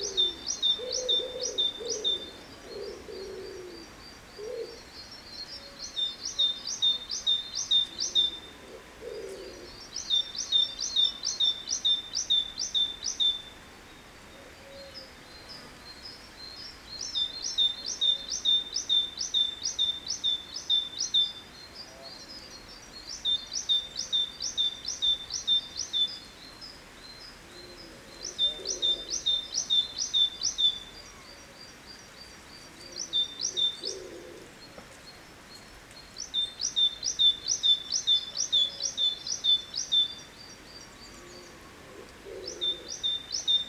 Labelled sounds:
Common Wood Pigeon (Columba palumbus)
- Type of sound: song